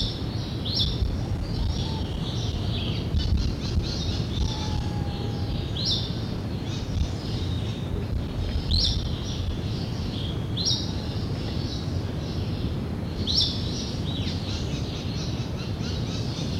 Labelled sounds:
Micronesian Myzomela (Myzomela rubratra)
- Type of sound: dawn chorus